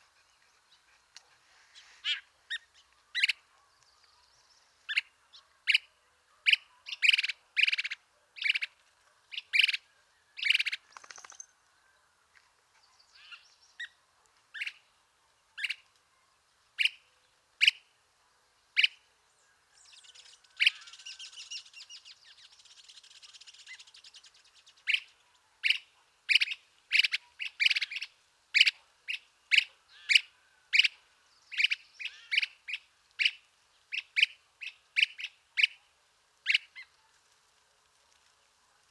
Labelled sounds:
Nutting's Flycatcher (Myiarchus nuttingi)
- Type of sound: call